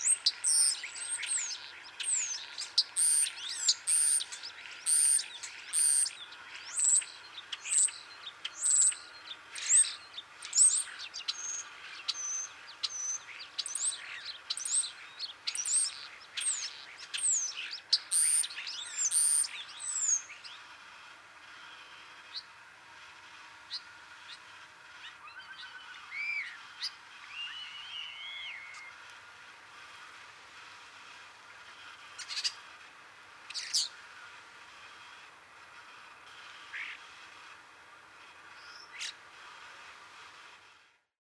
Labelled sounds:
Common Starling (Sturnus vulgaris)
- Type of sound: song